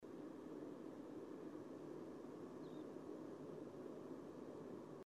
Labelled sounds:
Dunlin (Calidris alpina)
- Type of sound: flight call, nocturnal flight call
- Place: Gent, Oost-Vlaanderen, Vlaanderen, Belgium
- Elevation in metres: 10
- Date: 2020-09-12 00:30